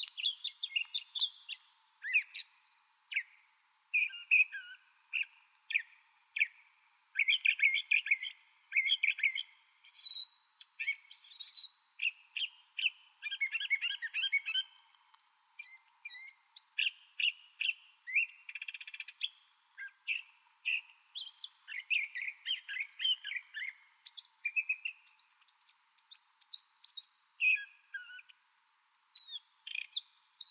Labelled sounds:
Crissal Thrasher (Toxostoma crissale)
- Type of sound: song